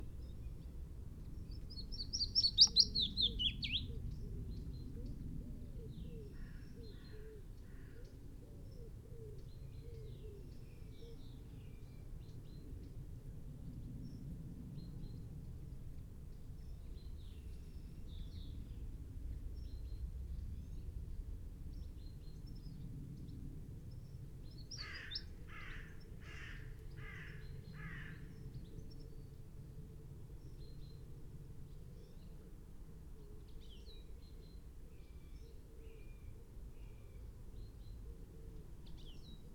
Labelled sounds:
Willow Warbler (Phylloscopus trochilus)
- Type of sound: song
- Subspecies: trochilus
- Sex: male
- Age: adult
- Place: Ryedale District, (near West Lutton), North Yorkshire, England, United Kingdom
- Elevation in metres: 100
- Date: 2019-08-06 07:54